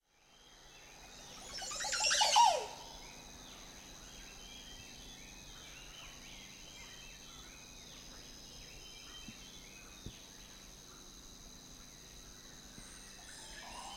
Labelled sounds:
Montezuma Oropendola (Psarocolius montezuma)
- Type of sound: song
- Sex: male
- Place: Tikal, Peten, Guatemala
- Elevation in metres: 300
- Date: 2018-07-31 06:00
- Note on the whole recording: Calling from very large tree by main trail just after entrance to the archaeological site